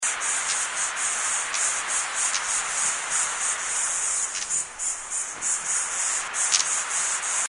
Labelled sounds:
Red-tailed Comet (Sappho sparganurus)
- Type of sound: call
- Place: Tariquia, Los Pinos, Tarija, Bolivia
- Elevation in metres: 2600
- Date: 2005-01-21 6:10